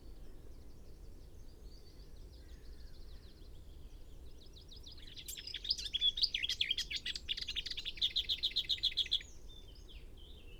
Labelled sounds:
Lesser Whitethroat (Curruca curruca)
- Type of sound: song